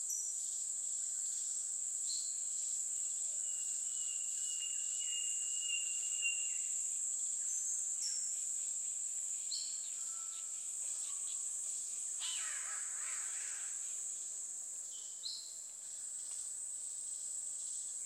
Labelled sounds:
Spotted Catbird (Ailuroedus maculosus)
- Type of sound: call
- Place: Daintree National Park, Queensland, Australia
- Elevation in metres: 20
- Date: 2013-12-27 08:30